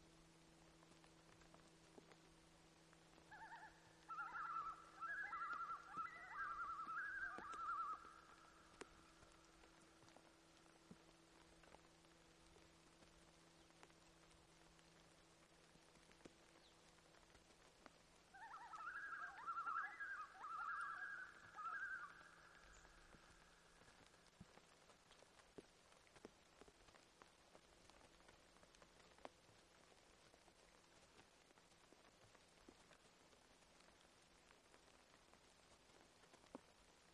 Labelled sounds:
Common Loon (Gavia immer)
- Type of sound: call